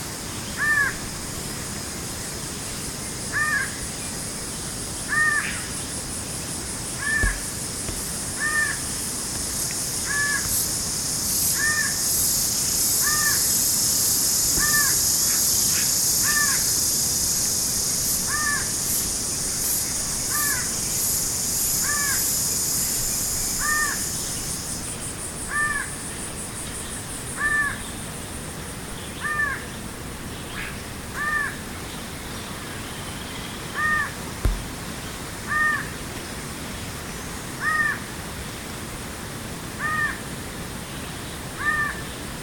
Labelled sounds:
Variable Antshrike (Thamnophilus caerulescens)
- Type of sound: call